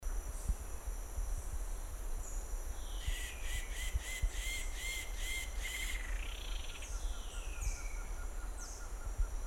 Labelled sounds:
White-throated Woodpecker (Piculus leucolaemus)
- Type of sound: song
- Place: Nuevo Mundo, Resguardo Indígena Jardín de la Sierra, Orito, Putumayo, Colombia
- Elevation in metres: 830
- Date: 2016-05-21 12:30